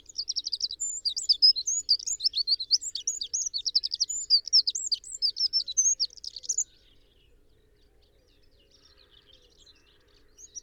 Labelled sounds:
Eurasian Wren (Troglodytes troglodytes)
- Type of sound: song